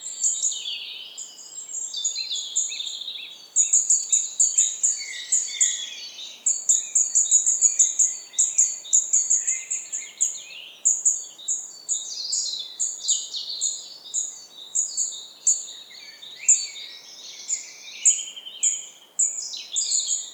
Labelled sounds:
Hawfinch (Coccothraustes coccothraustes)
- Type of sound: alarm call